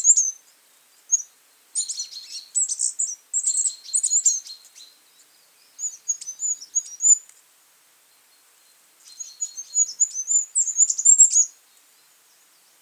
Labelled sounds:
Goldcrest (Regulus regulus)